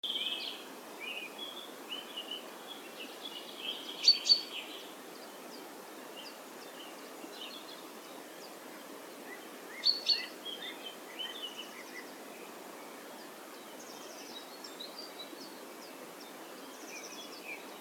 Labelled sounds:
Eurasian Blue Tit (Cyanistes caeruleus)
- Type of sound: call, song
- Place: Augsburg, Hugenotten Weg -7brusta.nihol, Germany
- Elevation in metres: 500
- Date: 2017-05-25 07:30
- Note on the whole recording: in mixed forest -- sound was trapped :habi-{WIS.bach} ..not best quality; but main to hear this Eurasian Blue Tit